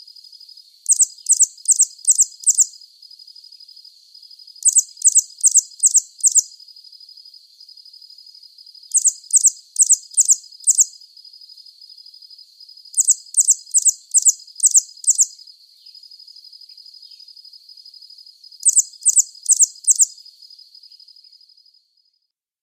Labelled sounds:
Glittering-throated Emerald (Chionomesa fimbriata)
- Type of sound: song
- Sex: male
- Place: Reserva Ecológica de Guapi Açu (REGUA), RJ, Brazil
- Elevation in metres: 30
- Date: 2015-09-08 06:00